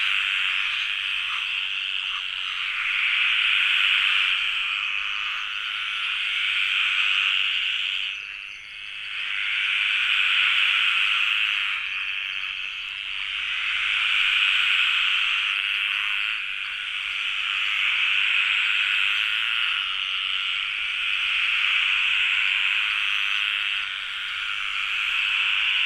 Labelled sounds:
Dainty Green Tree Frog (Ranoidea gracilenta)
- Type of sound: advertisement call